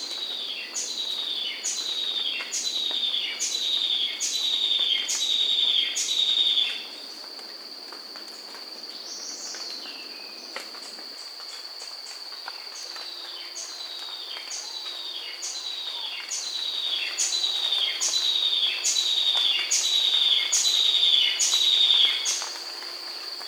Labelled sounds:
Spotted Jewel-babbler (Ptilorrhoa leucosticta)
- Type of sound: song